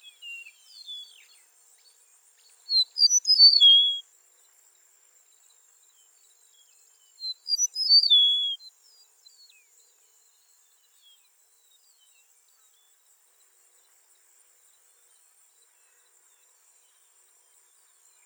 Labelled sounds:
Eastern Meadowlark (Sturnella magna)